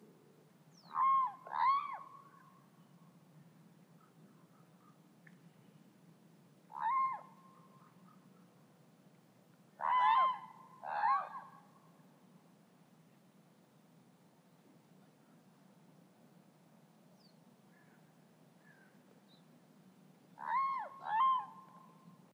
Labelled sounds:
Mute Swan (Cygnus olor)
- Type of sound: call
- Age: juvenile
- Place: Oder-Spree (near Storkow (Mark)), Brandenburg, Germany
- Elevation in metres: 30
- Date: 2022-11-29 09:32